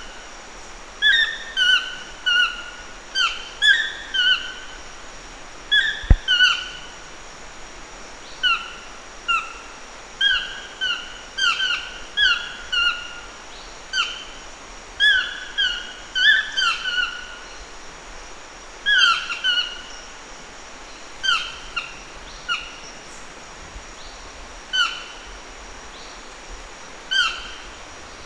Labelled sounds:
Yellow-throated Toucan (Ramphastos ambiguus)
- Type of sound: song